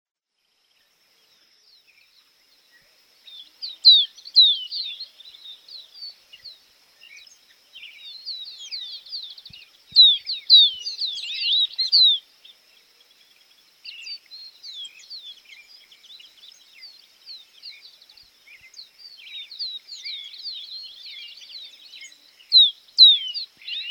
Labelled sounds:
Marsh Seedeater (Sporophila palustris)
- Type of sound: song
- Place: Estancia El Potrero (alrededores Puerto Unzue), Gualeguaychu, Entre Rios, Argentina
- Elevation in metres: 49